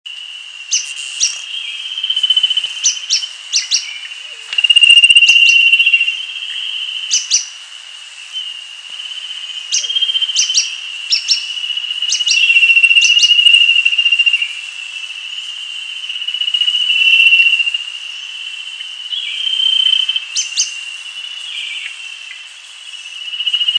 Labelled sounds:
Streak-capped Spinetail (Cranioleuca hellmayri)
- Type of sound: call
- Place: Santa Marta, Magdalena, Colombia
- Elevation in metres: 1900
- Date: 1997-07-11 00:00